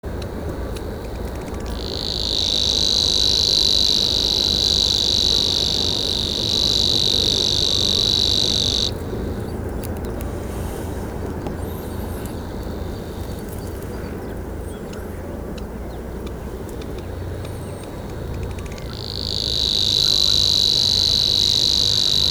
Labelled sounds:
Savi's Warbler (Locustella luscinioides)
- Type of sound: song
- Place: Alatyr, Russian Federation
- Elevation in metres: 80
- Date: 2014-06-19 22:30